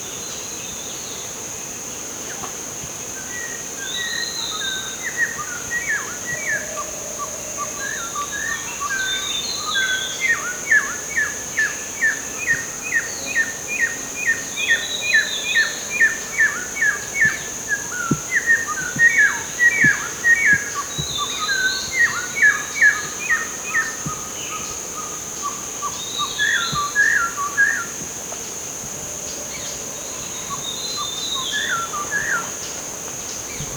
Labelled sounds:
Blue-shouldered Robin-Chat (Cossypha cyanocampter)
- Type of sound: song
- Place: Kakamega Forest Reserve, Kenya
- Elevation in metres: 1600
- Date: 2023-06-05 07:00